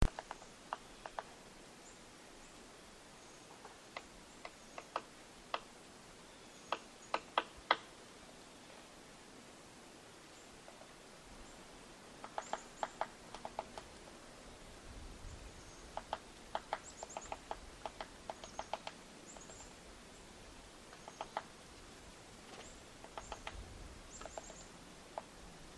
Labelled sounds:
Downy Woodpecker (Dryobates pubescens)
- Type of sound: foraging for food
- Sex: female
- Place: Réserve nationale de faune du cap Tourmente, Canada
- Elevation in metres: 0
- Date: 2014-02-13 11:30